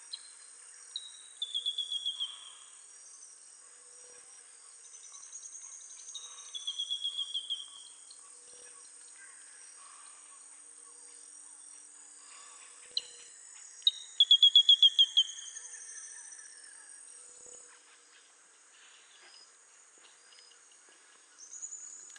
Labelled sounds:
Grey-breasted Crake (Laterallus exilis)
- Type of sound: call